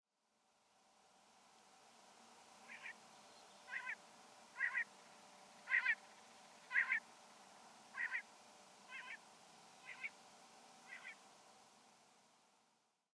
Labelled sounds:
Common Quail (Coturnix coturnix)
- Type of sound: nocturnal flight call
- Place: Panazol, Haute-Vienne, Nouvelle-Aquitaine, France
- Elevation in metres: 300
- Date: 2021-05-23 04:58